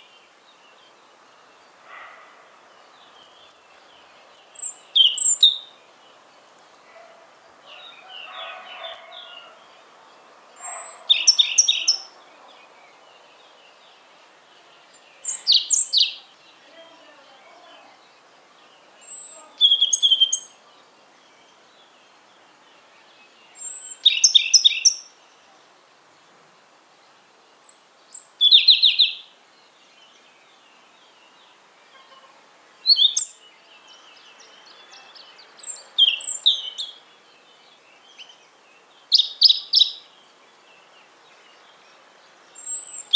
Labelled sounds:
European Robin (Erithacus rubecula)
- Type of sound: song